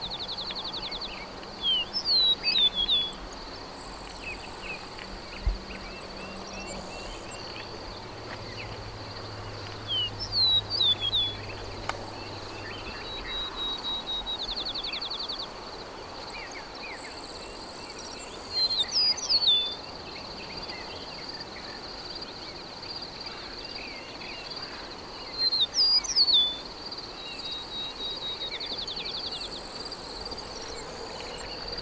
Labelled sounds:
Eastern Meadowlark (Sturnella magna)
- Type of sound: song